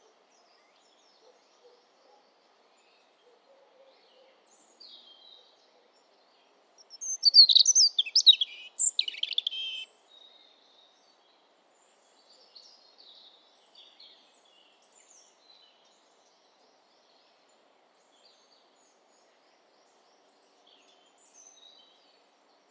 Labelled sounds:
European Robin (Erithacus rubecula)